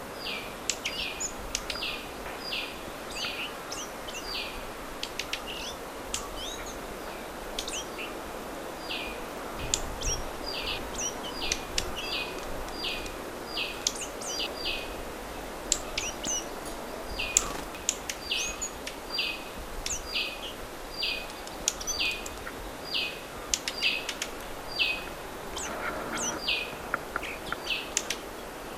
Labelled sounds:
Dull-blue Flycatcher (Eumyias sordidus)
- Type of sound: call
- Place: Hakgala Botanical Gardens, Sri Lanka
- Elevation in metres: 1700
- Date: 2007-03-14 11:00
- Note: Two birds high up in tall conifers. At upper edge of gardens, next to forested slope